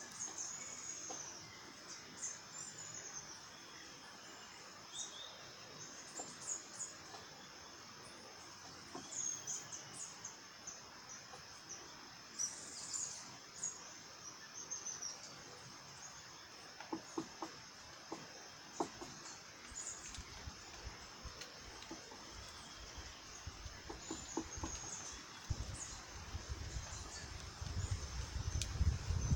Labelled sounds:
Lineated Woodpecker (Dryocopus lineatus)
- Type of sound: pecking a dry branch while searching for food